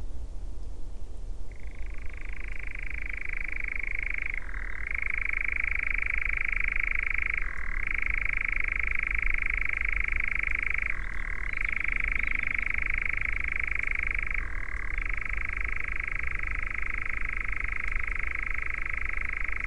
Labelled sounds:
European Nightjar (Caprimulgus europaeus)
- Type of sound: song